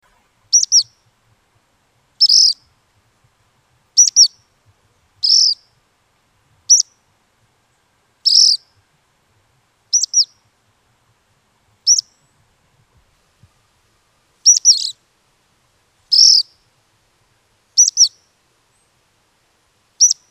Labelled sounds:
Black Phoebe (Sayornis nigricans)
- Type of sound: song
- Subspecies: angustirostris
- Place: San Agustin, Huila, Colombia
- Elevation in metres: 1700
- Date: 2010-06-26 11:00